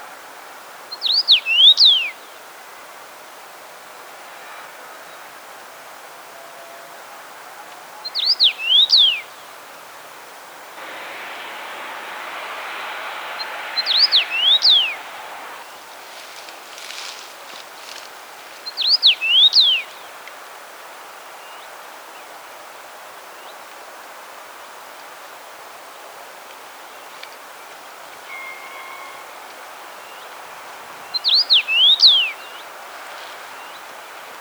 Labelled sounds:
Common Rosefinch (Carpodacus erythrinus)